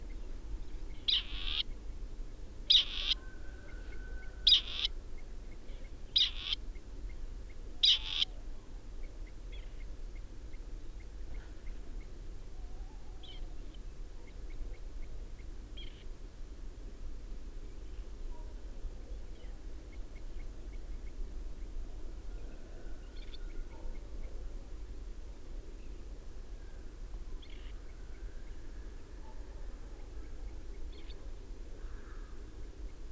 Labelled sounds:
Grey Partridge (Perdix perdix)
- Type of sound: call
- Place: Ryedale District (near Helperthorpe), North Yorkshire, England, United Kingdom
- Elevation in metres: 80
- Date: 2012-01-15 07:21
- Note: Grey partridge call ... not filtered ... parabolic ... background noise